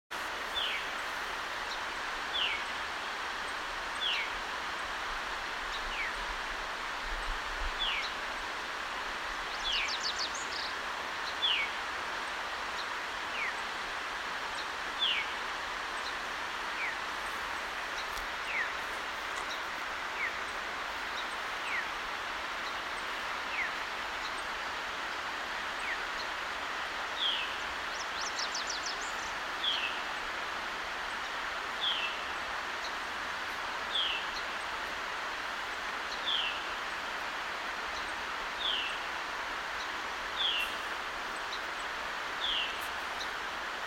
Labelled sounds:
Veery (Catharus fuscescens)
- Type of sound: call
- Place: Milton-Freewater, Umatilla County, Oregon, United States
- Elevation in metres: 650
- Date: 2018-06-26 09:00
- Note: Stream in background